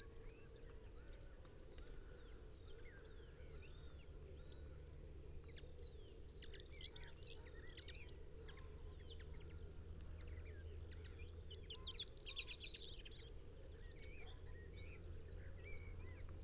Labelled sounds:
Corn Bunting (Emberiza calandra)
- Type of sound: song